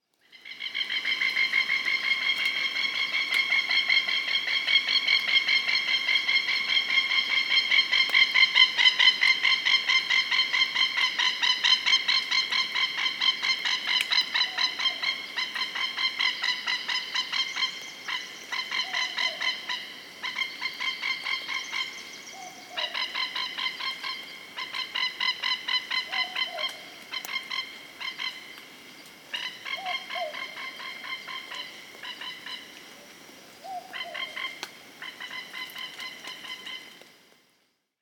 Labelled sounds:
Masked Lapwing (Vanellus miles)
- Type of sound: flight call
- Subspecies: novaehollandiae
- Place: Dharug National Park (near Gunderman), New South Wales, Australia
- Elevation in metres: 220
- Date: 2013-11-09 04:00
- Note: Calls in flight at night